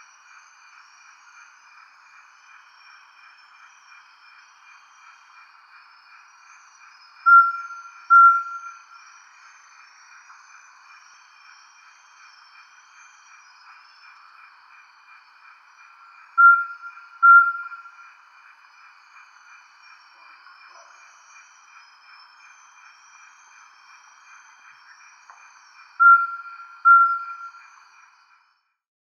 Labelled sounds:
Mountain Scops Owl (Otus spilocephalus)
- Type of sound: song